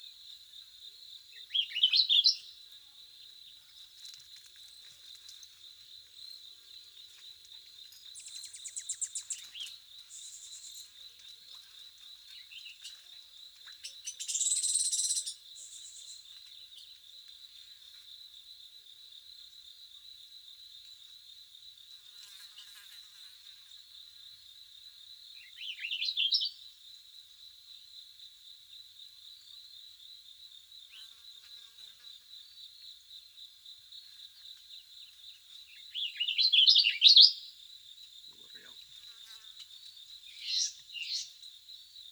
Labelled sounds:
Warbling Vireo (Vireo gilvus)
- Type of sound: call, song
- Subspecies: sympatricus
- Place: San Agustín Etla, San Agustín Etla, Oaxaca, Mexico
- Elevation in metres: 1800
- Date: 2022-06-12 08:41